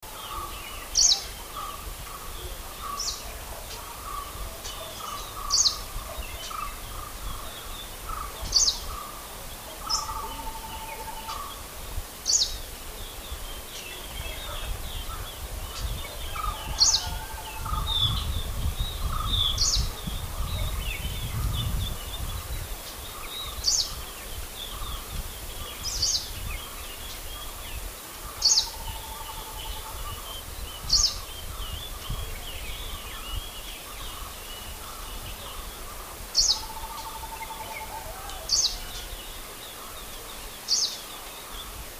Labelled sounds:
Greenish Warbler (Phylloscopus trochiloides)
- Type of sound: call
- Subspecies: viridanus
- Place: Kanaan Devaan Hills, Kerala, India
- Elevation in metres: 1600
- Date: 2006-02-13 08:30